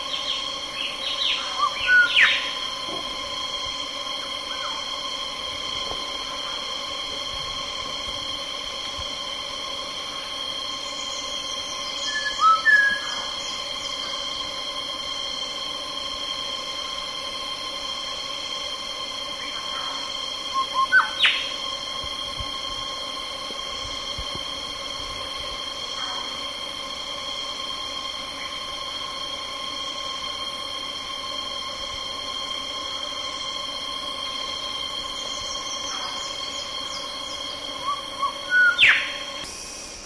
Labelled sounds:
Arafura Shrikethrush (Colluricincla megarhyncha)
- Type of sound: song